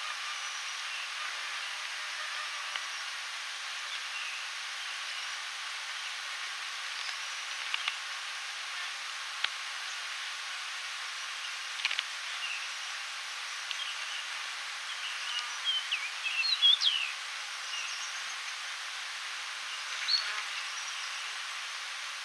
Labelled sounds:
Pied Bush Chat (Saxicola caprata)